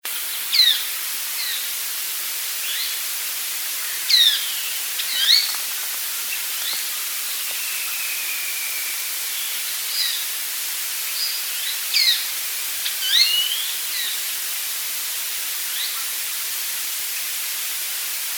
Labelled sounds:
White-lored Spinetail (Synallaxis albilora)
- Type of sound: song
- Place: Santa Fe, Santa Cruz, Bolivia
- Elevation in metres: 170
- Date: 1999-07-21 07:00